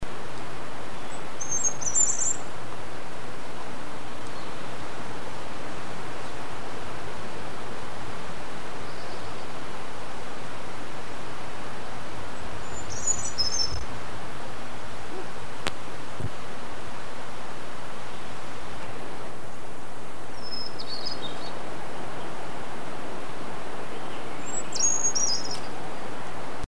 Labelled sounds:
Black-billed Nightingale-Thrush (Catharus gracilirostris)
- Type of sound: song
- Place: N of Trogon Lodge, W slope Cerro de la Muerte, Costa Rica
- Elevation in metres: 2900
- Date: 2001-03-22 09:15